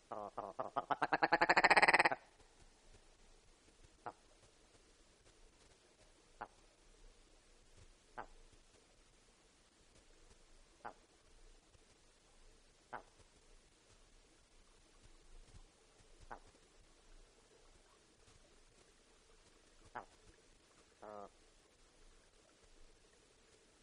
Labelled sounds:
Willow Ptarmigan (Lagopus lagopus)
- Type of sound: call